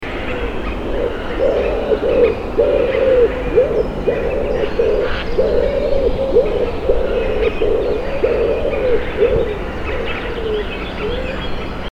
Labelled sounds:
Common Wood Pigeon (Columba palumbus)
- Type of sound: song
- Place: Lheebroekerzand, Drenthe, Netherlands
- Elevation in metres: 10
- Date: 2009-03-13